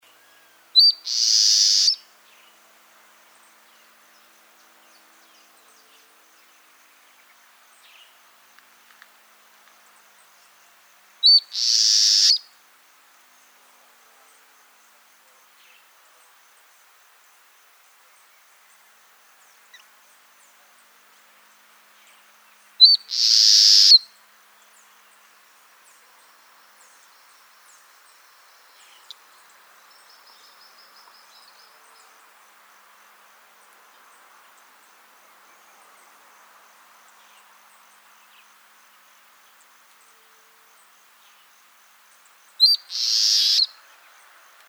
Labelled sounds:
Ochre-rumped Antbird (Drymophila ochropyga)
- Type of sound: song
- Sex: male
- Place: Ubatuba, SP. Praia Dura, Brazil
- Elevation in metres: 5
- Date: 2015-01-16 08:27